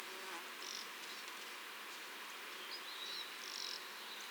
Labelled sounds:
Taiga Flycatcher (Ficedula albicilla)
- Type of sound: call
- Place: Baikal Ringing Station, Tankhoy, Irkutsk, Russian Federation
- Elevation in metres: 440
- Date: 2018-05-17 10:11